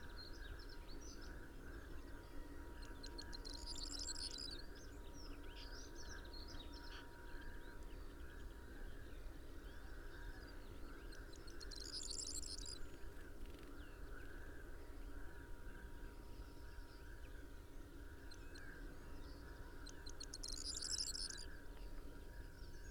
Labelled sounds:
Corn Bunting (Emberiza calandra)
- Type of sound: song
- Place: Ryedale District, (near Helperthorpe), North Yorkshire, England, United Kingdom
- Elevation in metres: 80
- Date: 2019-04-07 08:33